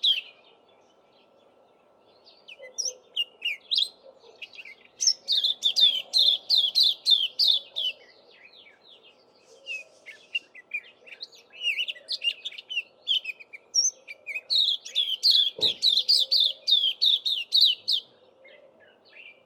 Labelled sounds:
Cape White-eye (Zosterops virens)
- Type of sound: dawn song